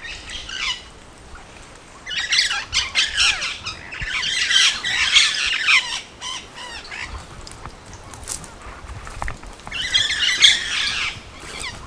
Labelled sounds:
White-fronted Amazon (Amazona albifrons)
- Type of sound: call